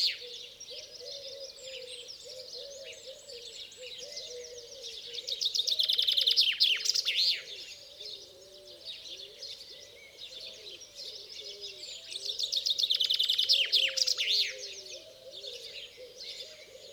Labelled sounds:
Common Chaffinch (Fringilla coelebs)
- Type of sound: song